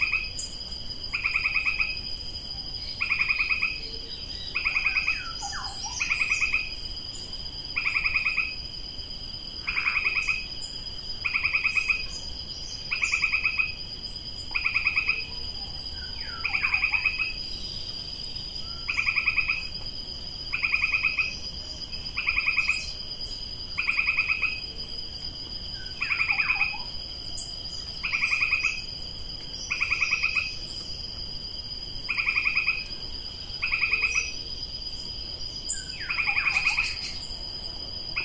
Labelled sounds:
White-crowned Tapaculo (Scytalopus atratus)
- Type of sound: song